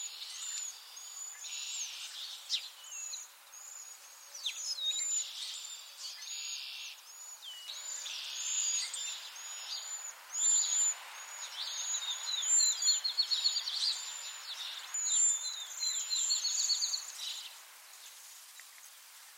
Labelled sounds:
Cedar Waxwing (Bombycilla cedrorum)
- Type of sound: call
- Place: HOME/BACKYARD - 43 Wildwood Ave, Greenfield, MA, United States
- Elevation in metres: 670
- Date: 2011-04-12